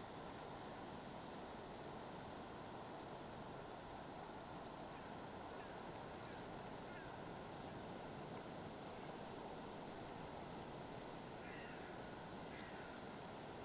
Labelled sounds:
Rustic Bunting (Emberiza rustica)